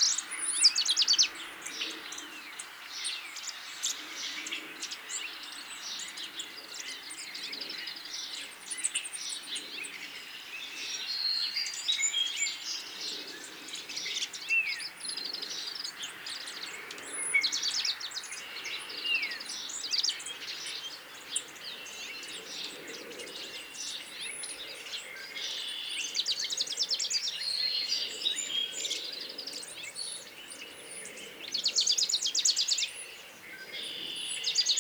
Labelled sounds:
Chipping Sparrow (Spizella passerina)